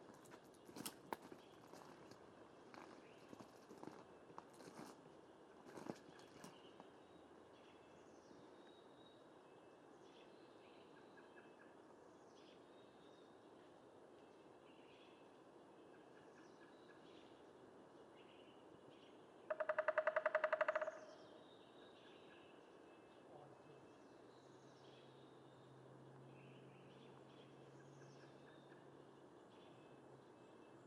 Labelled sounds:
American Three-toed Woodpecker (Picoides dorsalis)
- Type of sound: drumming